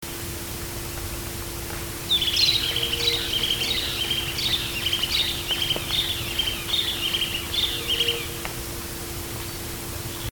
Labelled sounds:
Boat-billed Flycatcher (Megarynchus pitangua)
- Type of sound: call
- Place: La Perla, 2km S La Concordia, Pichincha, Ecuador
- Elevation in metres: 400
- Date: 2000-09-16 11:00
- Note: pair duetting